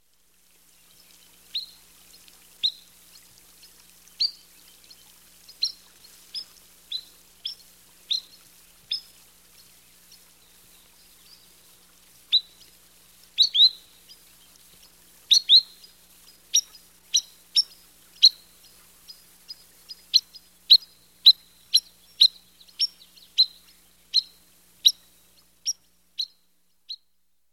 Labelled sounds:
Spotted Sandpiper (Actitis macularius)
- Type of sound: call, flight call
- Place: Palmer Lake, Chilcotin, British Columbia, Canada
- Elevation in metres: 1200
- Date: 1985-07-11 12:00